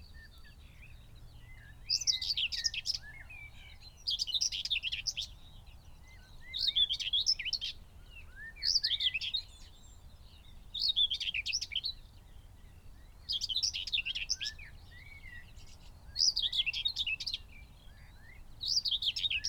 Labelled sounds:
Common Whitethroat (Curruca communis)
- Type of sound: song